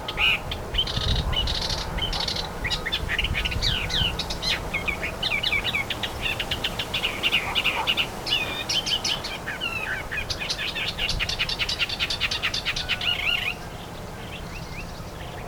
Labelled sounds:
Thick-billed Warbler (Arundinax aedon)
- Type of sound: song